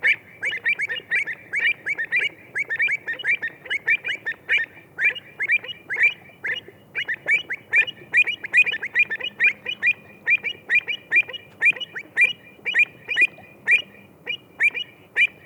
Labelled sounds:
Pied Avocet (Recurvirostra avosetta)
- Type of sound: call